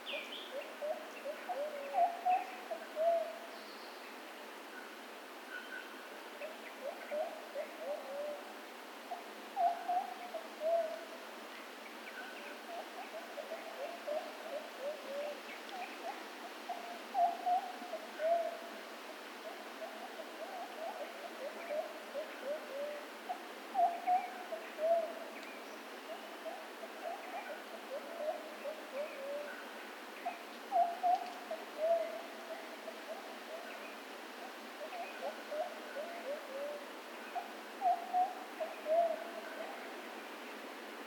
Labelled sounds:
Plumbeous Pigeon (Patagioenas plumbea)
- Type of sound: song